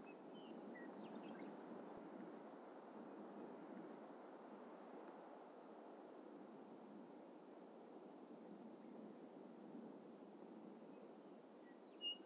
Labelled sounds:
Western Meadowlark (Sturnella neglecta)
- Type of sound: song